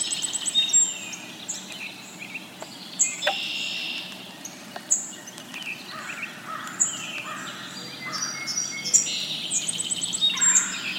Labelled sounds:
Song Sparrow (Melospiza melodia)
- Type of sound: song